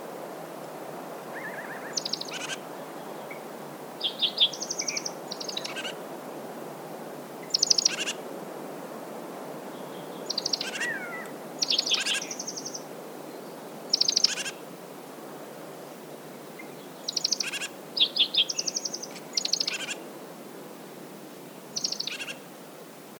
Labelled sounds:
Juniper Titmouse (Baeolophus ridgwayi)